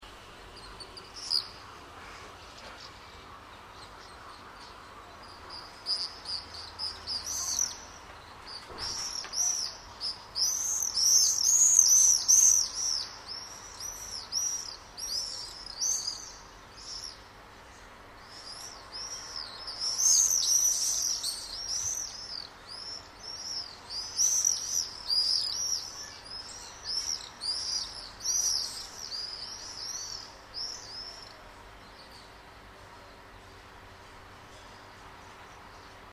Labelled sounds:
Common Swift (Apus apus)
- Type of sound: flight call
- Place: Esparreguera, Baix Llobregat, Catalunya, Spain
- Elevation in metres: 240
- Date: 2020-06-21 16:00